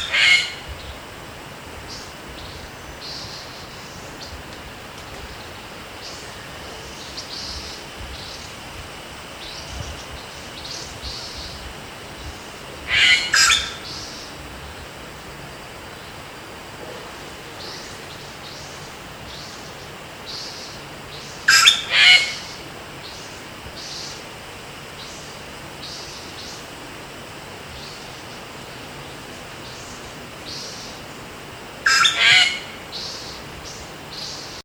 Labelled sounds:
Bornean Treepie (Dendrocitta cinerascens)
- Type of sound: song